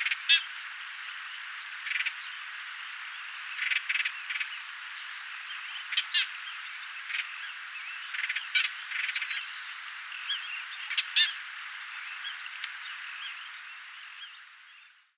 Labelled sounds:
Austral Blackbird (Curaeus curaeus)